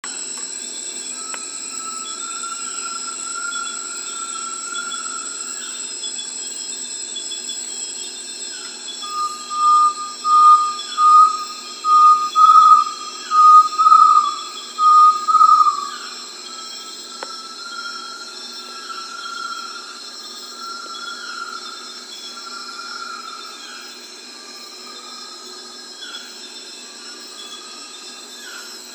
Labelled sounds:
Great Tinamou (Tinamus major)
- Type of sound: song
- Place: La Selva Biological Station, Costa Rica
- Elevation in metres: 60
- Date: 2017-01-21 17:00